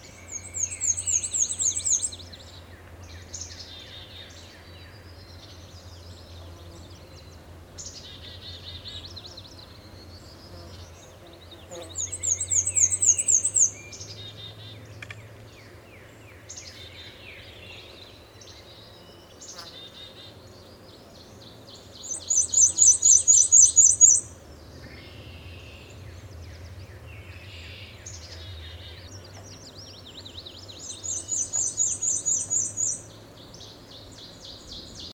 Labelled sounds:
Black-and-white Warbler (Mniotilta varia)
- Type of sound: song